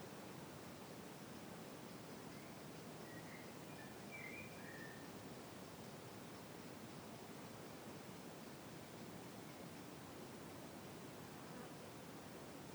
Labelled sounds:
Eurasian Blackcap (Sylvia atricapilla)